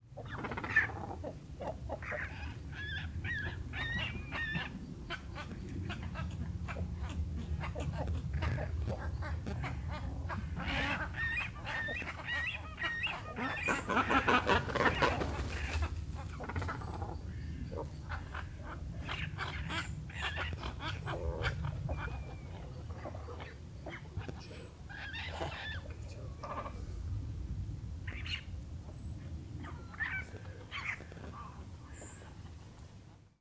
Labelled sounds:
Great Cormorant (Phalacrocorax carbo)
- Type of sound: begging call, call, flight call, landing on nest, mating
- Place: Capodimonte, Province of Viterbo, Lazio, Italy
- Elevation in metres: 320
- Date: 2023-05-06 11:00